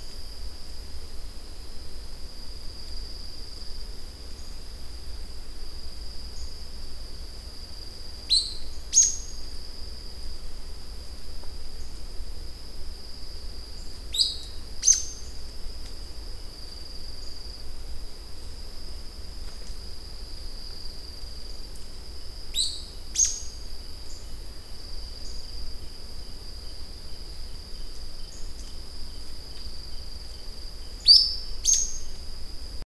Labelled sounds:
Olivaceous Woodcreeper (Sittasomus griseicapillus)
- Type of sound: call